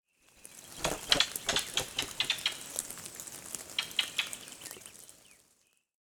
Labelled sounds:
Ring Ouzel (Turdus torquatus)
- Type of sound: call, flight call
- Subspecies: amicorum
- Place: Khakestar, Razavi Khorasan Province, Iran
- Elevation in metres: 2000
- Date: 2022-05-03 09:40